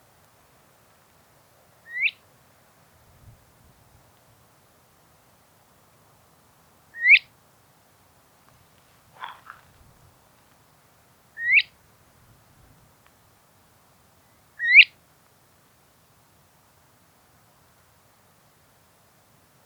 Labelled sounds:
LeConte's Thrasher (Toxostoma lecontei)
- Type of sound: call
- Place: Division Creek (near Big Pine), Inyo County, California, United States
- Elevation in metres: 1400
- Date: 2021-02-05 10:00